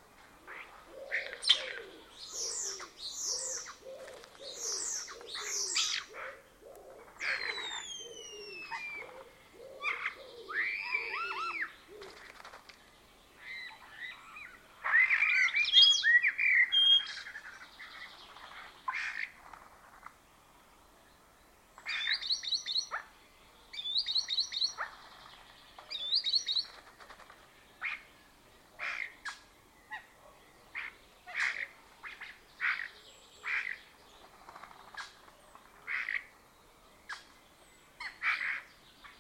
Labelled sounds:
Common Starling (Sturnus vulgaris)
- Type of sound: song